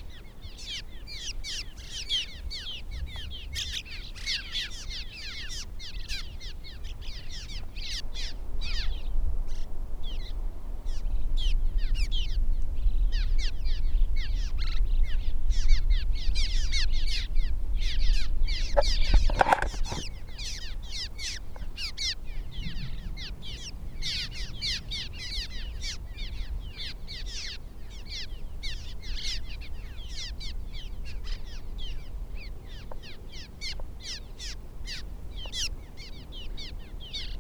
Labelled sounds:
American Cliff Swallow (Petrochelidon pyrrhonota)